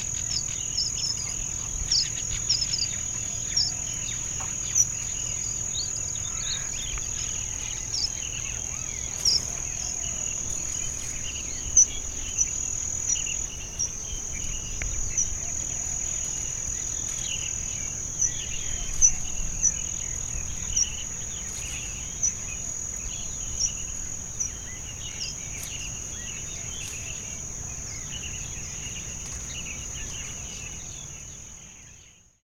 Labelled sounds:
Red Avadavat (Amandava amandava)
- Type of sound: call